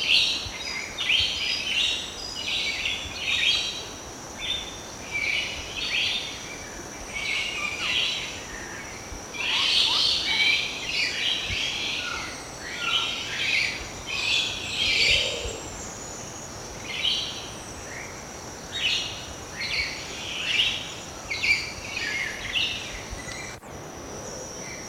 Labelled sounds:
Song Parrot (Geoffroyus heteroclitus)
- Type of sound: call